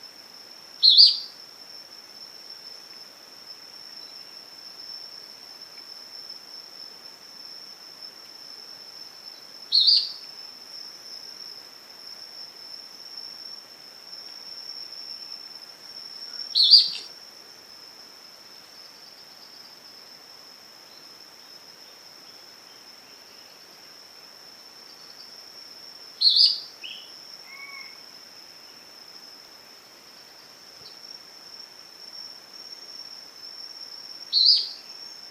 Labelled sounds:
Greenish Elaenia (Myiopagis viridicata)